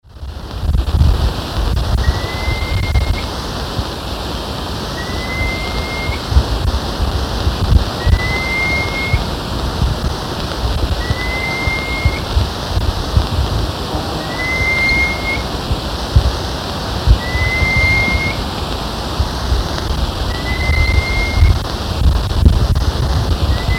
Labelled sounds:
Bicolored Antpitta (Grallaria rufocinerea)
- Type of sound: duet, song
- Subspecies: romeroana
- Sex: male
- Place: Sucumbíos: 3 km E Santa Bárbara, Ecuador
- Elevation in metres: 2700
- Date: 1999-11-11 10:30